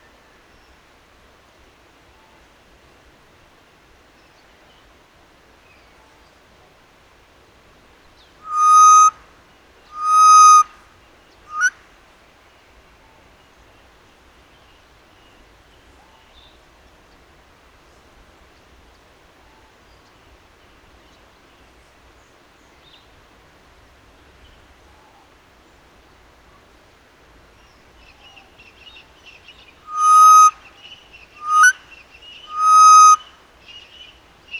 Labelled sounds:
Grey-headed Bushshrike (Malaconotus blanchoti)
- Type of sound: song